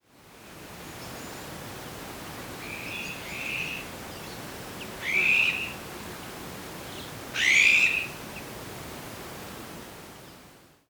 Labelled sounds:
Iberian Magpie (Cyanopica cooki)
- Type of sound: flight call
- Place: Santo Estêvão, Tavira, Faro, Portugal
- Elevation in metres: 10
- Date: 2019-11-18 16:39